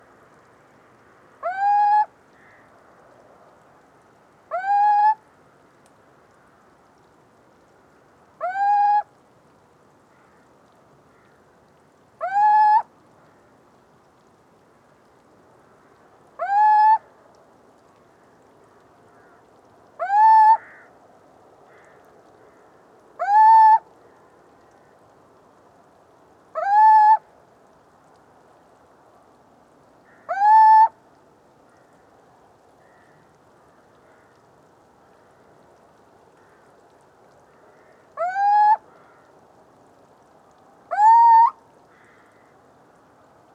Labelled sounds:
Little Owl (Athene noctua)
- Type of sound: song
- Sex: female, male
- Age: adult
- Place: Hessay, York, England, United Kingdom
- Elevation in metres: 20
- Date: 2024-03-05 05:30
- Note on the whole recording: male hoot, joined by female at end of track; unmodified recording